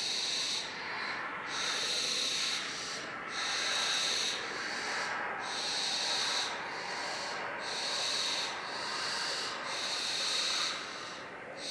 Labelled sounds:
Western Barn Owl (Tyto alba)